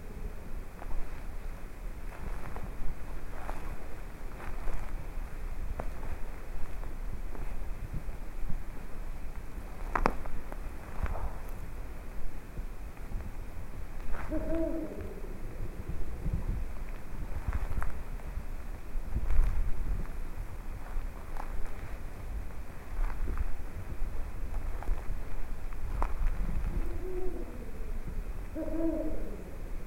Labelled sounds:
Lesser Horned Owl (Bubo magellanicus)
- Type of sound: song